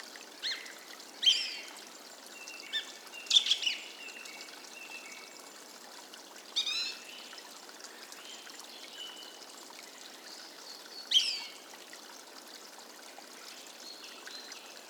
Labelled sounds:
Song Thrush (Turdus philomelos)
- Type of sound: song